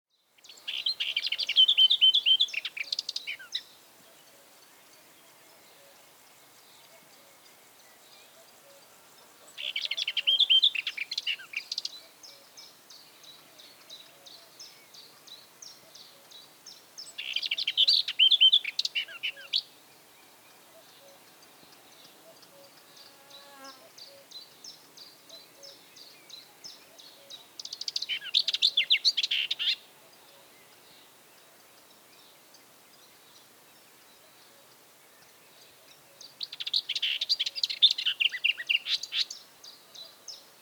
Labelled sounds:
Hume's Whitethroat (Curruca althaea)
- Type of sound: song
- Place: Darkesh, Maneh Va Samalqan, North Khorasan Province, Iran
- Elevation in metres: 1200
- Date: 2022-04-29 09:45
- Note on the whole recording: Same bird as XC743590 and XC743591. High-pass filtered. sd702 + me66